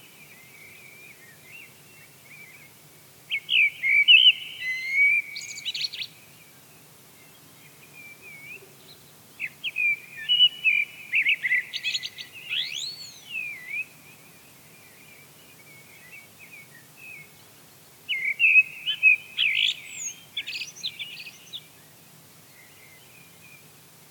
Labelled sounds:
Common Blackbird (Turdus merula)
- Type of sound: song